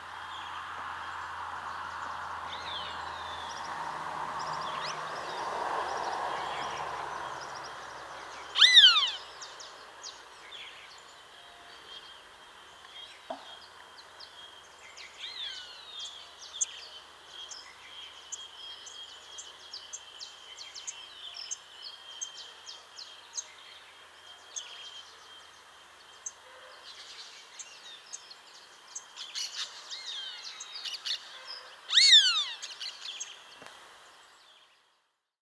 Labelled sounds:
Roadside Hawk (Rupornis magnirostris)
- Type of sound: call